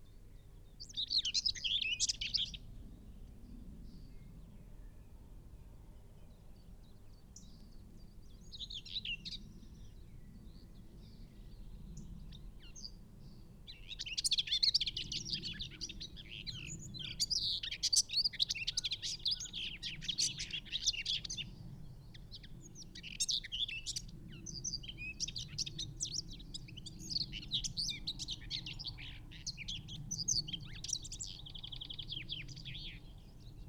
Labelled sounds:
Common Whitethroat (Curruca communis)
- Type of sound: song